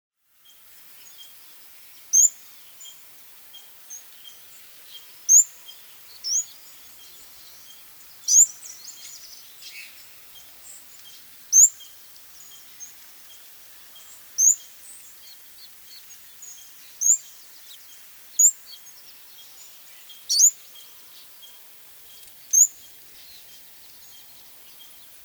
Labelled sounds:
Pacific-slope Flycatcher (Empidonax difficilis)
- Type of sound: begging call
- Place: Bird and Butterfly Garden, Tijuana River Valley Regional Park, San Diego Co, California, United States
- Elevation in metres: 10
- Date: 2020-08-11 08:55